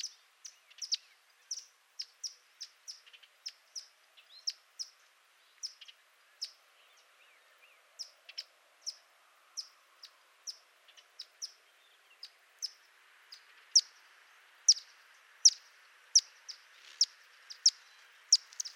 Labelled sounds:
Rivoli's Hummingbird (Eugenes fulgens)
- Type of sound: call